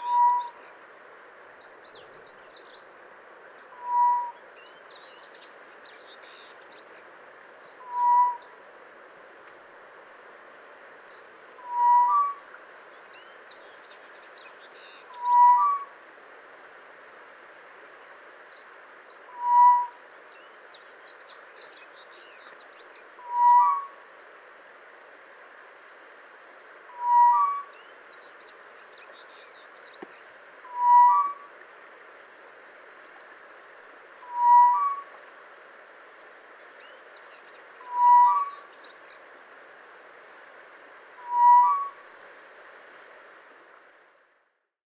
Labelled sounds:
Ethiopian Boubou (Laniarius aethiopicus)
- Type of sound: song